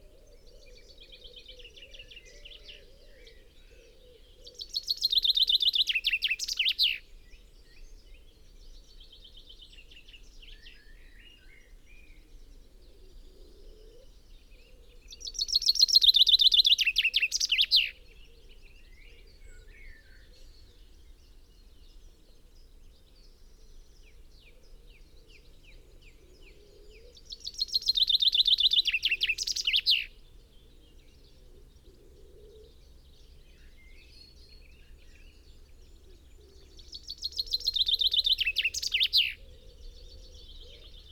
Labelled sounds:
Common Chaffinch (Fringilla coelebs)
- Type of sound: song